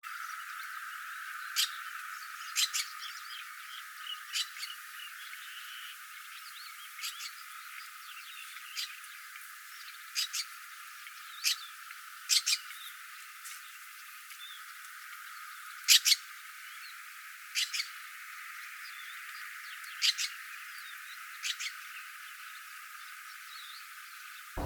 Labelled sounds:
Lesser Grey Shrike (Lanius minor)
- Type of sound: call
- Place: Kazminwody, Saryagash District, South Kazakhstan, Kazakhstan
- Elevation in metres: 360
- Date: 2014-05-13 06:00